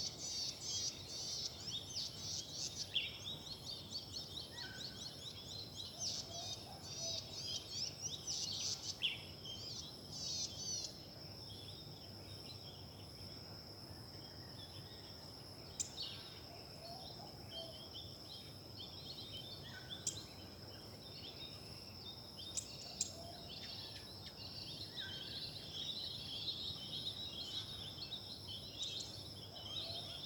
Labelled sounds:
Golden-headed Cisticola (Cisticola exilis)
- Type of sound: song